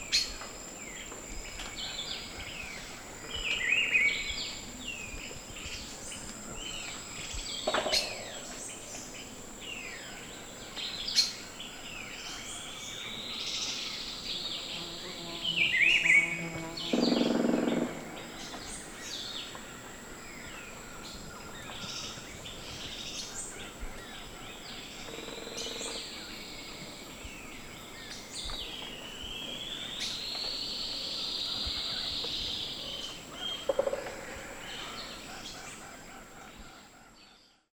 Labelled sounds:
Lineated Woodpecker (Dryocopus lineatus)
- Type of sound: drumming